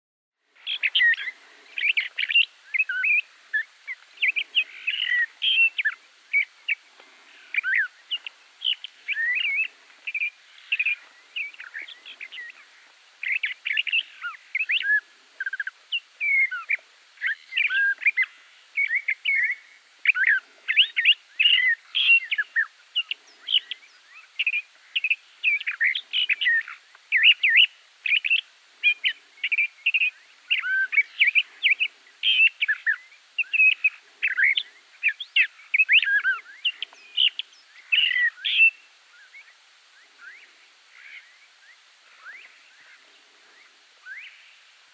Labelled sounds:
LeConte's Thrasher (Toxostoma lecontei)
- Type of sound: call, song
- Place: Clark's Dry Lake, Borrego Springs, San Diego County, California, United States
- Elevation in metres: 180
- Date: 2013-02-27 09:03